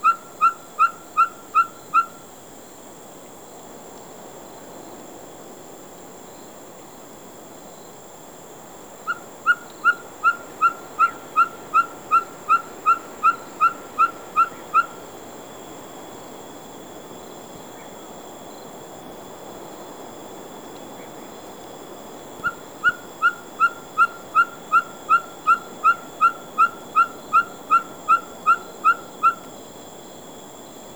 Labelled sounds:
Ferruginous Pygmy Owl (Glaucidium brasilianum)
- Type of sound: call